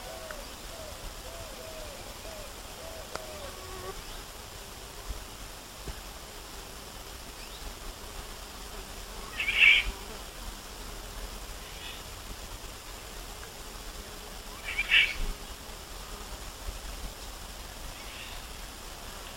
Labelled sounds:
Eurasian Golden Oriole (Oriolus oriolus)